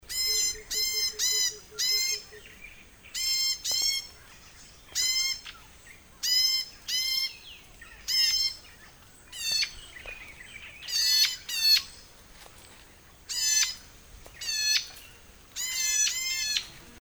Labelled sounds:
Grey-backed Camaroptera (Camaroptera brevicaudata)
- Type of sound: call
- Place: Lope, Ogooue-Ivindo, Gabon
- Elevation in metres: 360
- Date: 2018-09-29 14:30
- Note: I think I used to know what the trumpeting calls are but I completely forgot